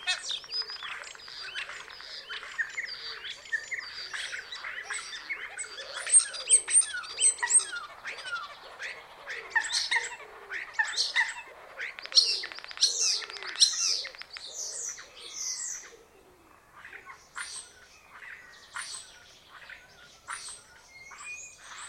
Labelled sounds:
Common Starling (Sturnus vulgaris)
- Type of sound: song